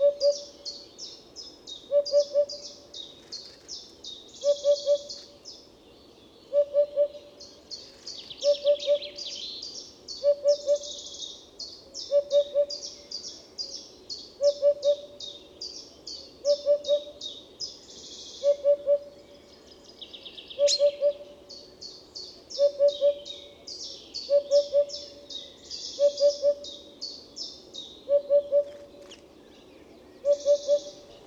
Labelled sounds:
Eurasian Hoopoe (Upupa epops)